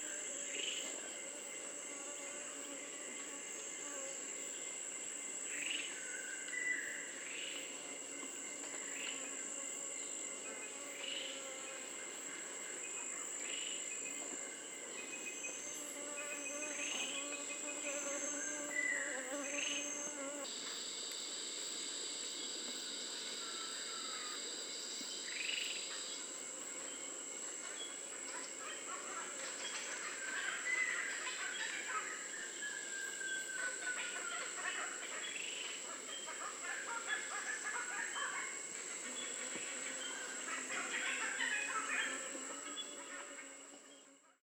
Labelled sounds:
Western Bearded Greenbul (Criniger barbatus)
- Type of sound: song